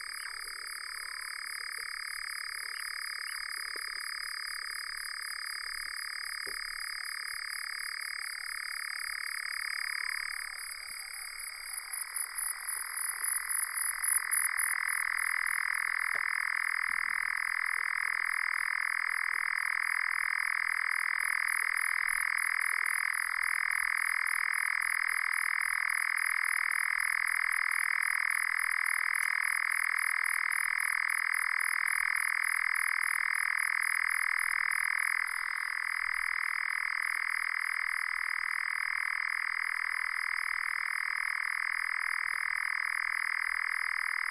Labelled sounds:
Long-tailed Nightjar (Caprimulgus climacurus)
- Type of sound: song